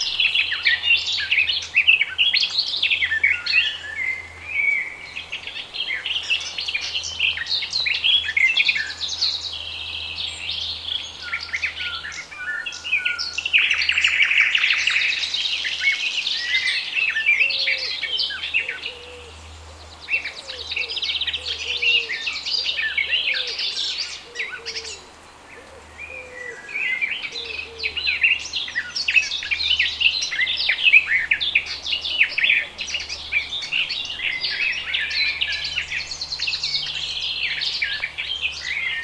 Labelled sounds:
Garden Warbler (Sylvia borin)
- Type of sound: song
- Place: Mörkö, Södermanland, Sweden
- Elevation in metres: 0
- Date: 2016-05-13 07:00
- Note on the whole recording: Blackcap or garden warbler? Blackcap seen in the vicinity. Now identified as garden warbler